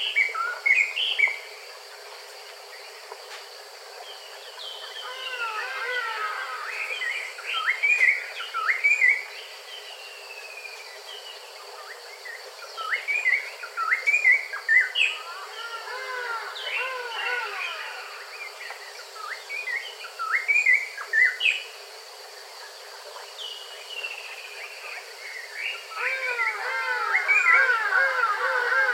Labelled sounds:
White-browed Robin-Chat (Cossypha heuglini)
- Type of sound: call